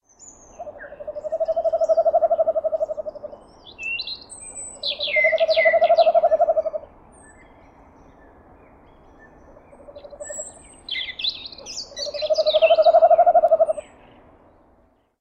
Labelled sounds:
Tawny Owl (Strix aluco)
- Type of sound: song, pumping song
- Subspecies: aluco
- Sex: male
- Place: Iso-Urtti, Jyväskylä, Central Finland, Finland
- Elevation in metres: 80
- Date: 2009-05-12 07:00